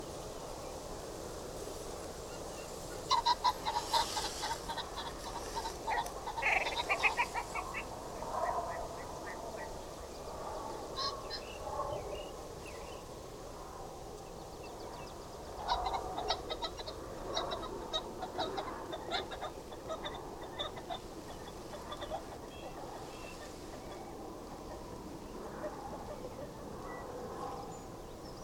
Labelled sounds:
Willow Ptarmigan (Lagopus lagopus)
- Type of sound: alarm call
- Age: adult
- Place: Ireland (near Ummera), Cork, County Cork, Ireland
- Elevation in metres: 340
- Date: 2021-04-26 21:00
- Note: alarm call of pheasant causing grouse to respond